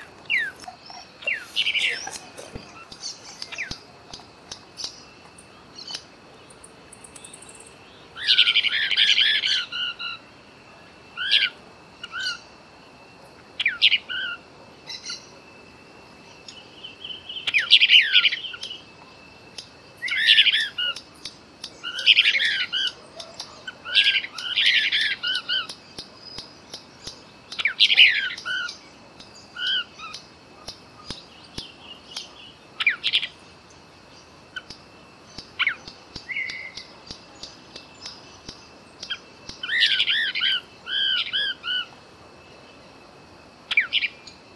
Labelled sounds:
Large Elaenia (Elaenia spectabilis)
- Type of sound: song